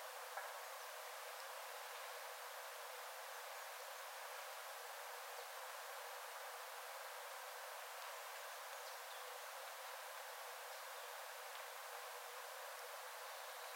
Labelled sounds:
Marsh Tit (Poecile palustris)
- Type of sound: call